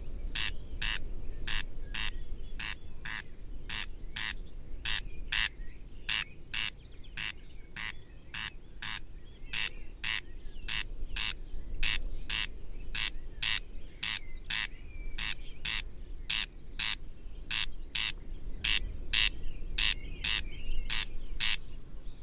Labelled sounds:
Corn Crake (Crex crex)
- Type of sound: song